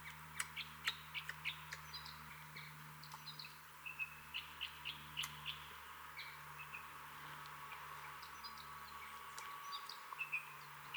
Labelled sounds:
Red Crossbill (Loxia curvirostra)